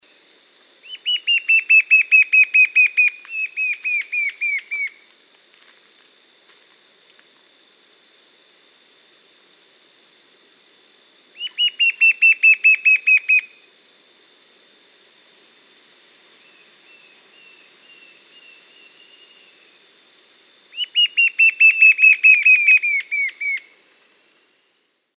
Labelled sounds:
Fringe-backed Fire-eye (Pyriglena atra)
- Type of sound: duet, song
- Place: N of Esplanada, Bahia, Brazil
- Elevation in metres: 140
- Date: 2004-03-17 16:53
- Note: Fragment of humid forest. Male sings first. After playback of a pre-recorded song